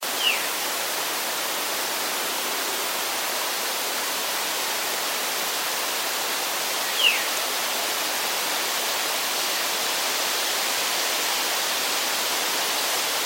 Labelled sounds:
Veery (Catharus fuscescens)
- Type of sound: call
- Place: Bashakill, Sullivan, New York, United States
- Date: 2013-05-27 15:50